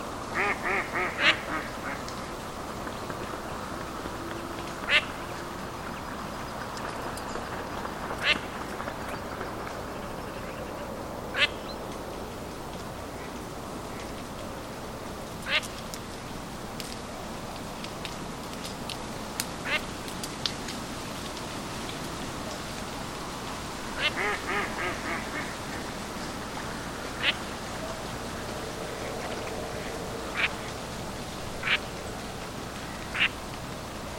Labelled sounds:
Eurasian Teal (Anas crecca)
- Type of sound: call
- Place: Östra Styran, Nynäshamn, Stockholms län, Sweden
- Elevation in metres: 30
- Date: 2018-10-19 12:00
- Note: The calls came from a small duck looking like a female Mallard. Changes character at 00:30